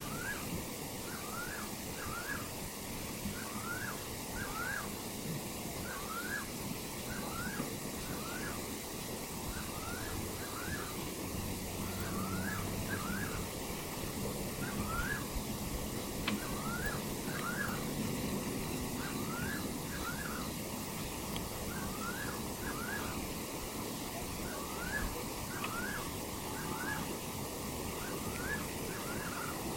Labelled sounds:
Fiery-necked Nightjar (Caprimulgus pectoralis)
- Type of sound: call
- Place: Grahamstown, Western District, Eastern Cape, South Africa
- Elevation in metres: 600
- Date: 2016-04-15 05:30
- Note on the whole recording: A distant bird doing a half call much of the time in this sound clip. Recording in the early hours of the morning on a warm night in autumn